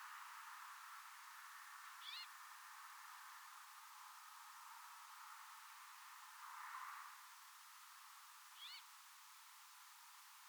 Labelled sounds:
Brambling (Fringilla montifringilla)
- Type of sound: nocturnal flight call
- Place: Osona (near Prats de Lluçanès), Barcelona, Catalunya, Spain
- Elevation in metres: 700
- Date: 2022-02-18 05:18